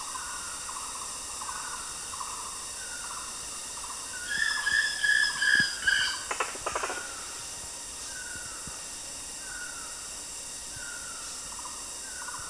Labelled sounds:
Ratchet-tailed Treepie (Temnurus temnurus)
- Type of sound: call
- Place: Kaeng Krachan National Park, KM 26-29, Phetchaburi, Thailand
- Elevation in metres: 900
- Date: 2014-03-13 15:30